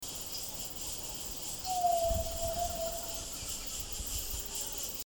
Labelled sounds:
Yellow-legged Tinamou (Crypturellus noctivagus)
- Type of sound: song
- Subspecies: zabele
- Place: Lapa Grande State Park, Montes Claros, Minas Gerais, Brazil
- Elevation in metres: 850
- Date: 2022-02-26 07:00